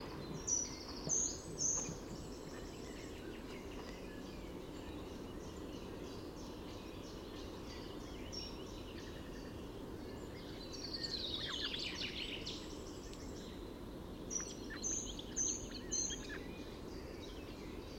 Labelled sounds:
Eurasian Treecreeper (Certhia familiaris)
- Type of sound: call
- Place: Wassenaar, Wassenaar, Zuid-Holland, Netherlands
- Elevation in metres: 10
- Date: 2002-05-22 06:22